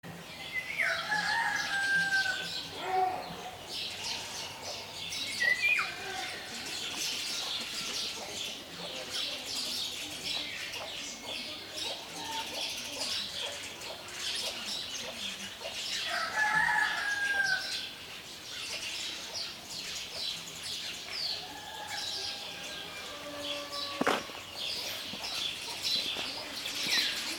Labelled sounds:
Eurasian Tree Sparrow (Passer montanus)
- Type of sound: call
- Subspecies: dilutus
- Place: Kitab, Kitab District, Kashkadarya Province, Uzbekistan
- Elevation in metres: 650
- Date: 2014-05-11 06:00